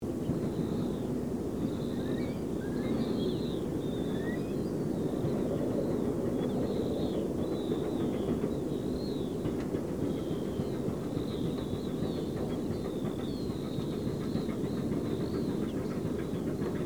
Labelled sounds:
Forbes-Watson's Swift (Apus berliozi)
- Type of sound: call, flight call
- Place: Khawr Rawi, Oman
- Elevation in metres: 30
- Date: 2018-11-14 17:30